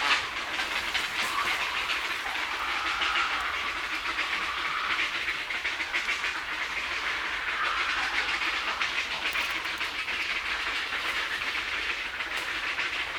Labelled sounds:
Grey Heron (Ardea cinerea)